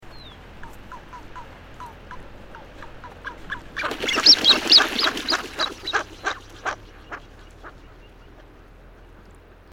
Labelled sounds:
Ashy-headed Goose (Chloephaga poliocephala)
- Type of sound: call
- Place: PN Tierra del Fuego, Tierra del Fuego, Argentina
- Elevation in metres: 30
- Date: 2011-11-02 07:30
- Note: calls from a pair of birds, at first on the water and then taking off